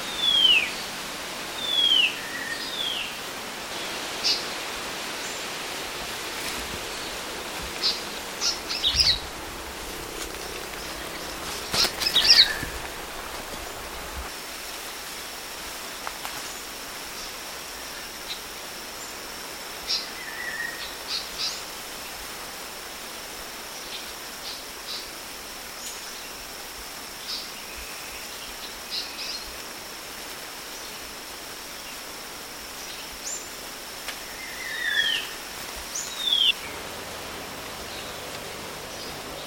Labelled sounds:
Tanimbar Monarch (Carterornis castus)